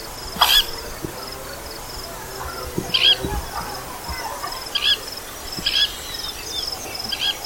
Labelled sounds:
Small Pratincole (Glareola lactea)
- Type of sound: flight call
- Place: Kratie, Cambodia
- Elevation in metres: 10
- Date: 2015-02-10 09:00